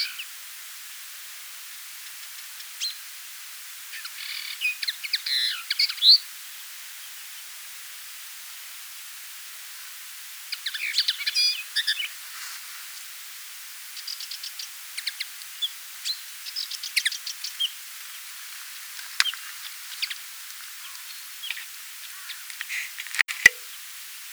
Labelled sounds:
Common Linnet (Linaria cannabina)